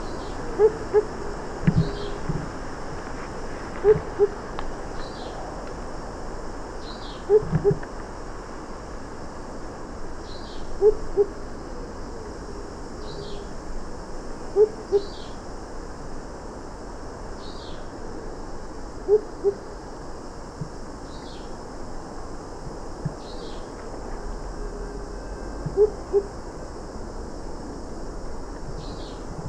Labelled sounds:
Lesson's Motmot (Momotus lessonii)
- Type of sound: song
- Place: Chemuyil predio el venado Tulum, Quintana Roo, Mexico
- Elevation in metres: 10
- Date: 2018-06-26 10:00